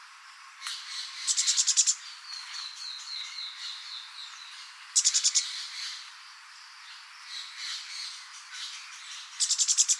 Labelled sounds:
Star-throated Antwren (Rhopias gularis)
- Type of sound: call
- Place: Reserva Ecológica de Guapi Açu (REGUA), RJ, Brazil
- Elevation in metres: 400
- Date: 2015-10-24 08:30